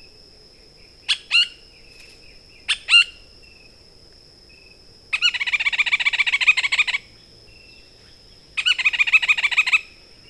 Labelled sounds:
White-eyed Foliage-gleaner (Automolus leucophthalmus)
- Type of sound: song